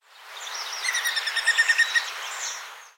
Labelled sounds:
Levaillant's Woodpecker (Picus vaillantii)
- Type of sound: song
- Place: Tireghiste, forest house, Morocco
- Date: 2013-03-23 7:33